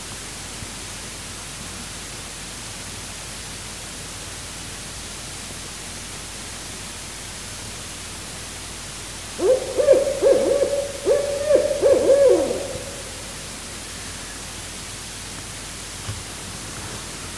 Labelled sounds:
Barred Owl (Strix varia)
- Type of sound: song